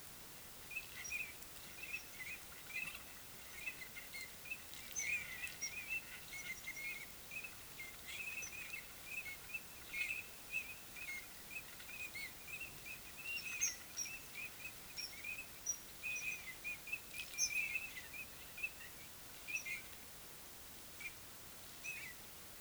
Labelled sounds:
Eurasian Teal (Anas crecca)
- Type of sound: call
- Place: Suedsee, Laupheim, Biberach, Tübingen, Baden-Württemberg, Germany
- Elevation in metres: 500
- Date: 2023-12-13 10:04